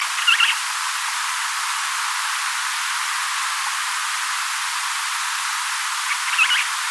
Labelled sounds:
Band-rumped Storm Petrel (Hydrobates castro)
- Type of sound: call, flight call
- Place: Punta de Garajau, Madeira, Portugal
- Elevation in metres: 80
- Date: 2014-08-02 23:17
- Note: two flight calls of a bird flying around at a breeding site at night, summer breeding population